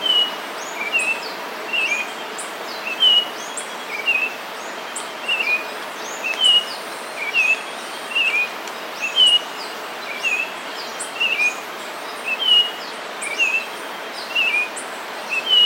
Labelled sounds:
Buff-throated Saltator (Saltator maximus)
- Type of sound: song